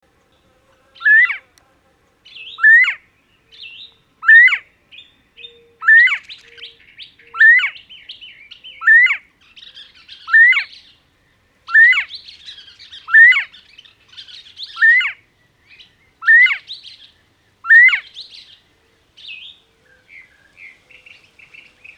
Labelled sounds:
Northern Bobwhite (Colinus virginianus)
- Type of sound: call
- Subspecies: taylori
- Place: Sand Canyon, Baca Co., Colorado, United States
- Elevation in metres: 1300
- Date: 2014-05-22 12:20
- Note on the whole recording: calls from the same male is in XC188762, about 15 minutes after it flushed. While calling the bird was perched still, hidden in an area of dense brush in the otherwise open gallery forest